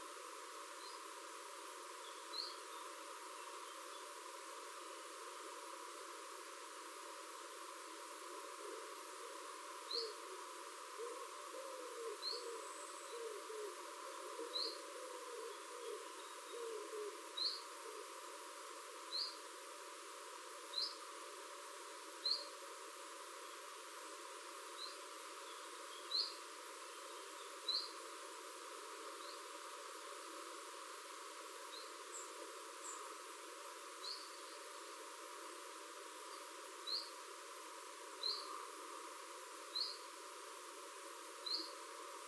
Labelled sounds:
Common Chiffchaff (Phylloscopus collybita)
- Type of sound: call